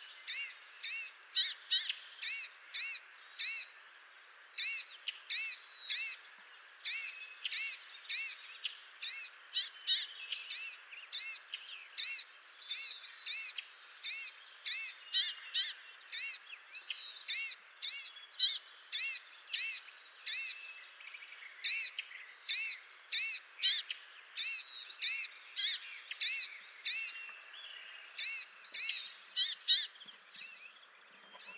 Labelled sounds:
Blue-grey Gnatcatcher (Polioptila caerulea)